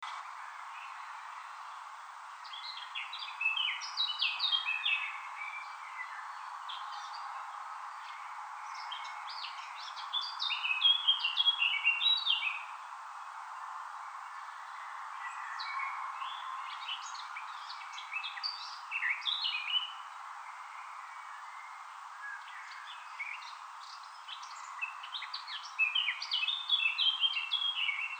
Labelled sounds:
Eurasian Blackcap (Sylvia atricapilla)
- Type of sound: song
- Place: Augsburg, Hugenotten Weg -7brusta.nihol, Germany
- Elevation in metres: 500
- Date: 2016-06-03 18:00
- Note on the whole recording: in mixed forest -- sound was trapped -{habi II}